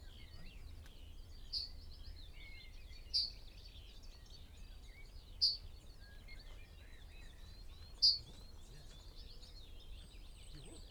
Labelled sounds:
Yellowhammer (Emberiza citrinella)
- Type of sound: call
- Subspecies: citrinella
- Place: Ryedale District, (near West Lutton), North Yorkshire, England, United Kingdom
- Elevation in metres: 100
- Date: 2021-05-11 06:37